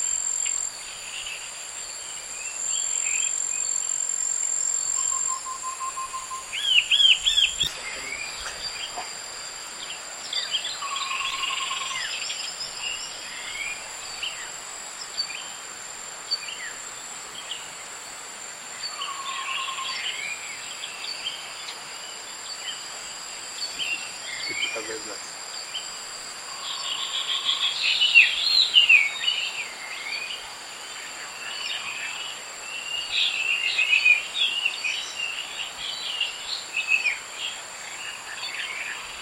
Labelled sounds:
Crescent-chested Babbler (Cyanoderma melanothorax)